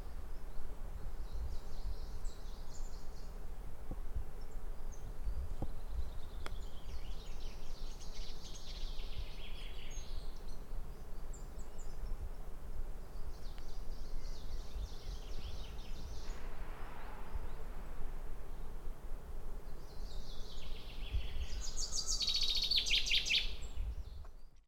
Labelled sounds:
Common Chaffinch (Fringilla coelebs)
- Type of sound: song